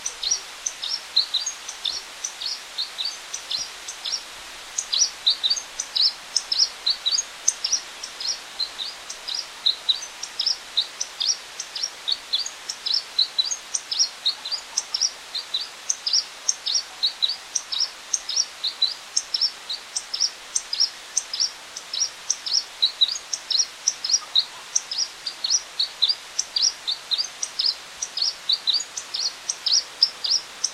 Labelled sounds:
Claudia's Leaf Warbler (Phylloscopus claudiae)
- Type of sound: call
- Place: Longcanggou, Yingjing, Sichuan, China
- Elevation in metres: 1800
- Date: 2015-06-09 14:00